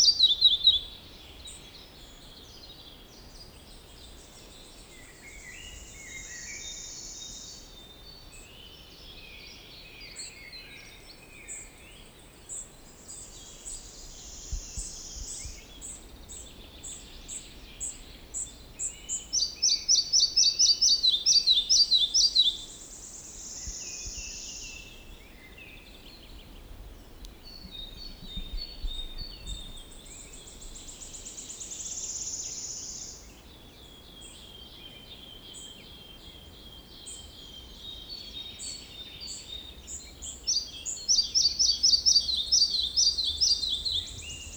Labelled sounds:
Red-breasted Flycatcher (Ficedula parva)
- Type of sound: song